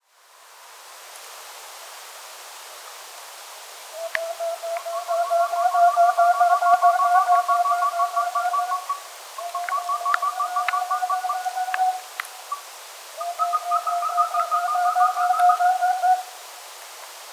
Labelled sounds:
Boreal Owl (Aegolius funereus)
- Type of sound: call, duet, song
- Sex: female, male
- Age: adult
- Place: Straumsbukta SNI, Norway
- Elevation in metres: 10
- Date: 2023-01-25 06:30
- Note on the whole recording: Recorded near nestbox, owl observed sitting in opening. Snow, wind, -1C